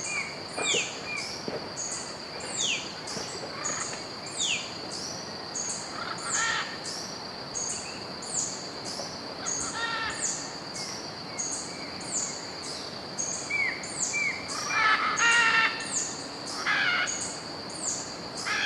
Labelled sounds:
Military Macaw (Ara militaris)
- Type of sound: song